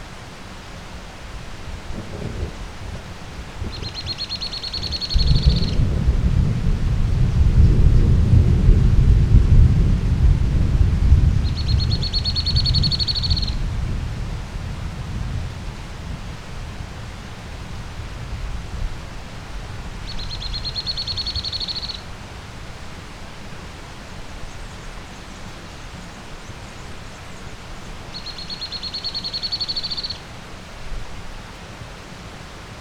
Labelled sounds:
Puna Thistletail (Asthenes helleri)
- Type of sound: song